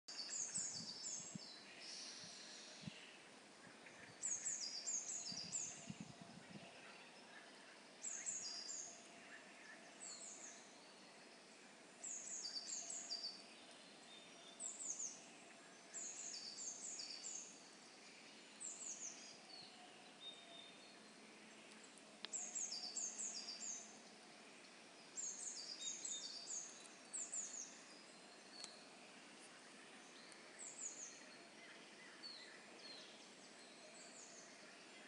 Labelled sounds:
Eurasian Blue Tit (Cyanistes caeruleus)
- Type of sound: song
- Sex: male
- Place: İncirpınarı, Erfelek, Sinop, Turkey
- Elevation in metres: 20
- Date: 2021-04-23 12:00